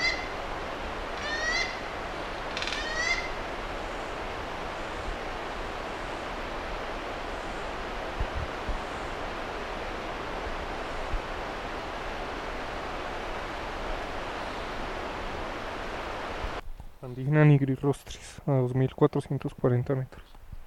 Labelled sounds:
Black-billed Mountain Toucan (Andigena nigrirostris)
- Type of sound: call